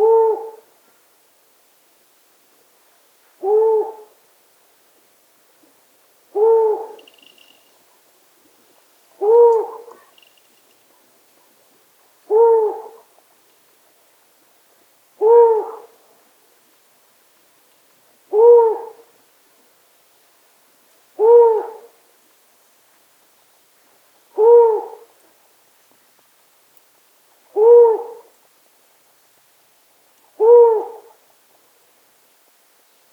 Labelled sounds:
Long-eared Owl (Asio otus)
- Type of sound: song